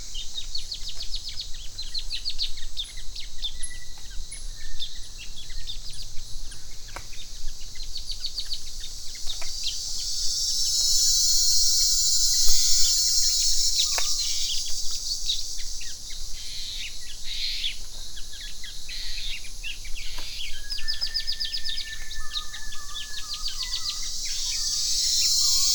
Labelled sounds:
Dot-winged Antwren (Microrhopias quixensis)
- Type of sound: call